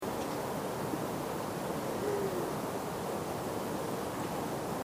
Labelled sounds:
Eurasian Eagle-Owl (Bubo bubo)
- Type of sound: call
- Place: Montpellier, Hérault, Occitanie, France
- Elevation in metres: 40
- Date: 2019-10-22 22:45